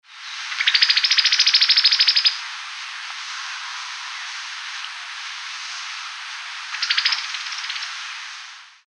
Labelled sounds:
Shiny Cowbird (Molothrus bonariensis)
- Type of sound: call
- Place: Ayolas, Paraguay
- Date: 2002-10-26